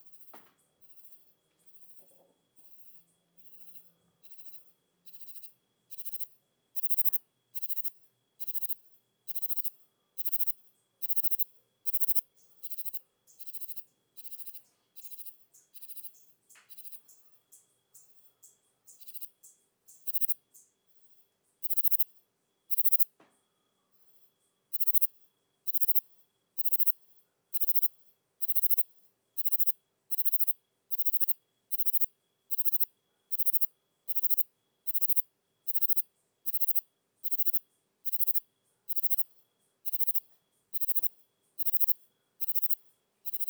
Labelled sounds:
Platycleis intermedia
- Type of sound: calling song
- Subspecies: microniseos
- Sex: male
- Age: adult
- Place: Rhodos, 7 km S of Gennadi, 2007-06-07, Greece
- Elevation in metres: 25
- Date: 2007-06-09 02:33
- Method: studio recording
- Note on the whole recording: Male A2,coll.LW